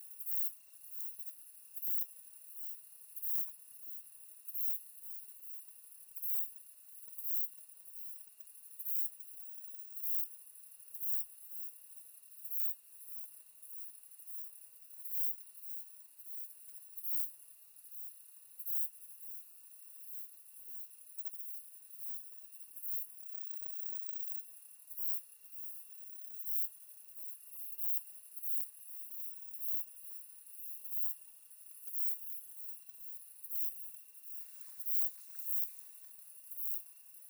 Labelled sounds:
Alpine Saddle-backed Bush-cricket (Ephippiger terrestris)
- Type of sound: calling song
- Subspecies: bormansi
- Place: Arrondissement de Nice (near La Brigue), Alpes-Maritimes, Provence-Alpes-Côte d'Azur, France
- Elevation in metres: 1500
- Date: 2023-08-21 23:00